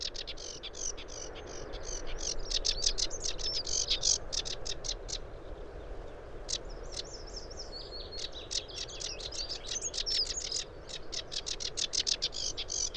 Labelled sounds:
Sedge Warbler (Acrocephalus schoenobaenus)
- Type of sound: song
- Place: Derrynafinnia, County Cork, Ireland
- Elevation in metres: 10
- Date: 2021-04-25 10:00